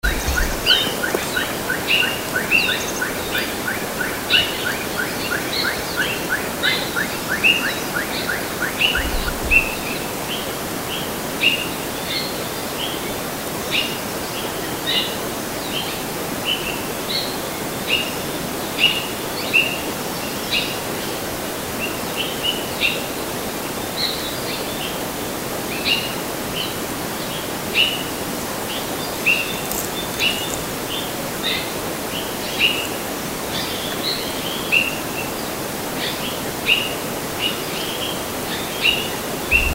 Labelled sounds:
Ashy Bulbul (Hemixos flavala)
- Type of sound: call
- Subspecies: flavala
- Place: Sattal, Uttarakhand, India
- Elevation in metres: 1200
- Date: 2011-03-01
- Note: A group of about five birds in the canopy in Sal forest